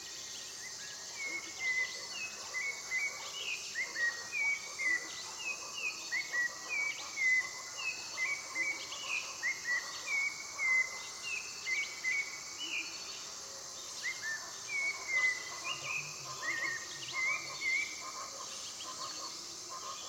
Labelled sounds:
Cocoa Thrush (Turdus fumigatus)
- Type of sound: song
- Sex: male
- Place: Saul, Arrondissement of St.-Laurent-du-Maroni, French Guiana
- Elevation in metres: 140
- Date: 2022-11-18 07:00